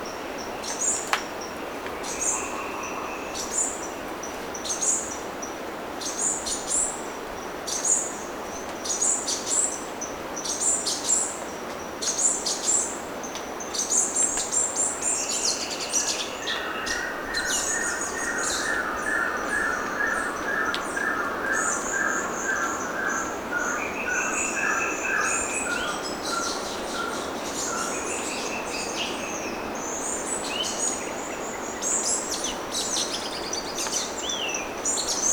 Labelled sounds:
Ochre-breasted Tanager (Chlorothraupis stolzmanni)